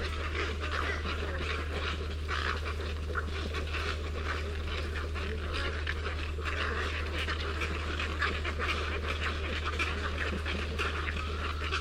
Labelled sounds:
Western Cattle Egret (Bubulcus ibis)
- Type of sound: call